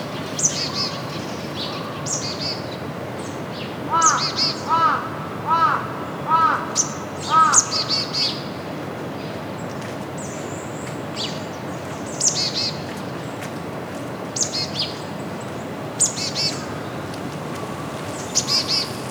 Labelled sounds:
Marsh Tit (Poecile palustris)
- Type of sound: call, song
- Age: adult
- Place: Sapporo, Hokkaido, Japan
- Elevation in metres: 20
- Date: 2023-10-29 07:30